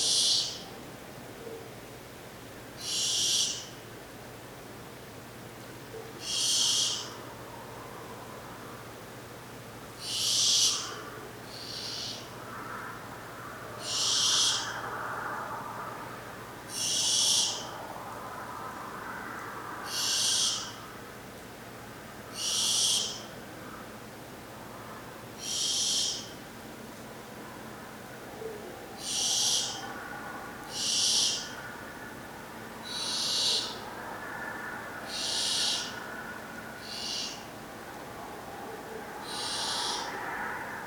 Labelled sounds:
Western Barn Owl (Tyto alba)